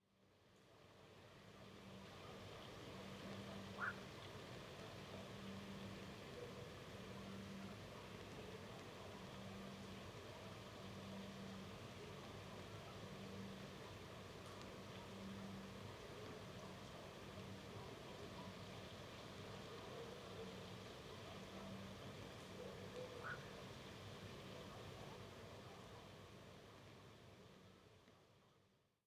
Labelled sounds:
Black-crowned Night Heron (Nycticorax nycticorax)
- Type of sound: nocturnal flight call
- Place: Baix Camp (near Riudecols), Tarragona, Catalunya, Spain
- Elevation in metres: 320
- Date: 2020-03-27 22:30